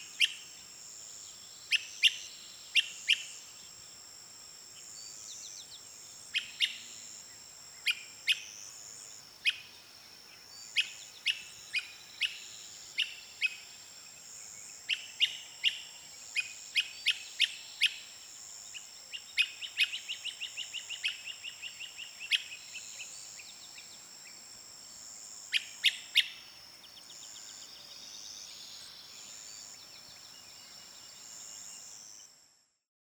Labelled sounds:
Great Crested Flycatcher (Myiarchus crinitus)
- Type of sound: call